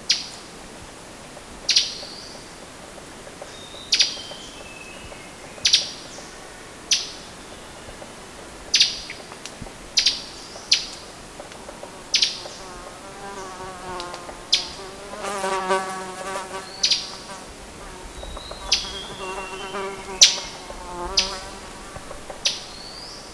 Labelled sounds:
Evergreen Forest Warbler (Bradypterus lopezi)
- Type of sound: call